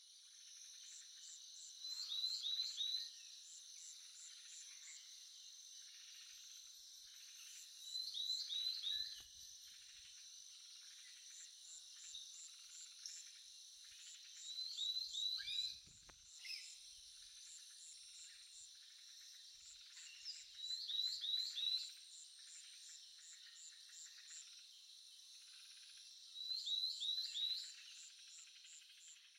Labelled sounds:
Fraser's Rufous Thrush (Stizorhina fraseri)
- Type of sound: song
- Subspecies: rubicunda
- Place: Forêt d'Ebogo, Nyong-et-So, Cameroon
- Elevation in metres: 650
- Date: 2015-10-18 09:00
- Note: Singing in mid-storey at edge of forest; same bird as XC285397